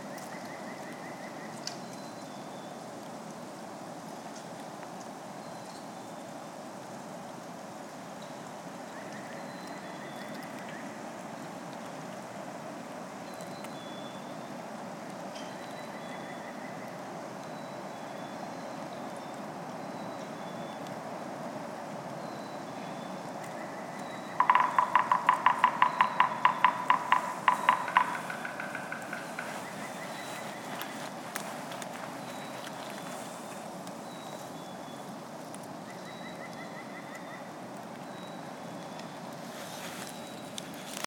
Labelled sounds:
Yellow-bellied Sapsucker (Sphyrapicus varius)
- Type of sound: drumming